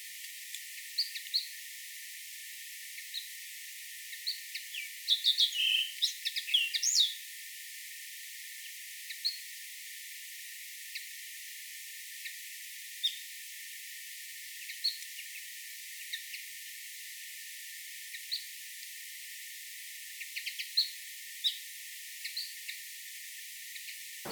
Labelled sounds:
Common Linnet (Linaria cannabina)
- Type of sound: song